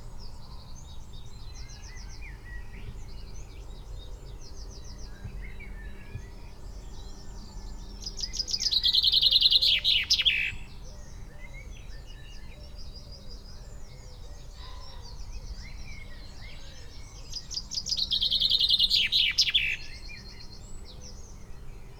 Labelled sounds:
Common Chaffinch (Fringilla coelebs)
- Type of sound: song